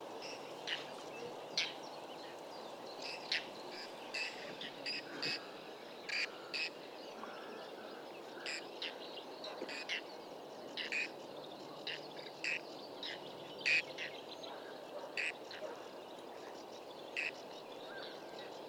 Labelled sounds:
Whiskered Tern (Chlidonias hybrida)
- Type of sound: flight call
- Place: Arrondissement de Saint-Nazaire (near Saint-André-des-Eaux), Loire-Atlantique, Pays de la Loire, France
- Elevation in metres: 0
- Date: 2022-05-01 09:13